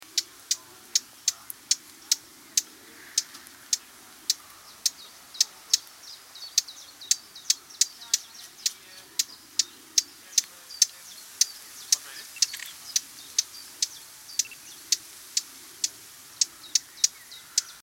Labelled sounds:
Lesser Whitethroat (Curruca curruca)
- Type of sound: call
- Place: between Nieuwkanaal and Zwarte Veldkanaal, Amsterdamse Waterleidingduinen, Noord-Holland, Netherlands
- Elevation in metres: 10
- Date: 2014-06-28 16:52
- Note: Bird moving through dense shrub next to small dune lake while calling, sometimes flying between different patches of shrub. There was a second bird nearby. Camera noise heard twice near the end of the recording. Recorded with internal microphone of Edirol R09-HR